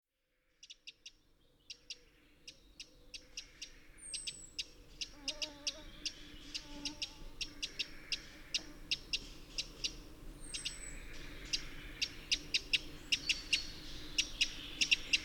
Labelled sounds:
Eurasian Wren (Troglodytes troglodytes)
- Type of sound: alarm call
- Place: Vehmaa, Vakka-Suomi, Finland
- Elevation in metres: 30
- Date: 2007-06-24 06:00